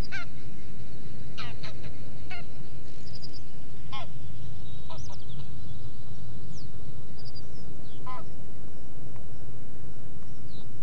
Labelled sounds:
Greylag Goose (Anser anser)
- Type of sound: flight call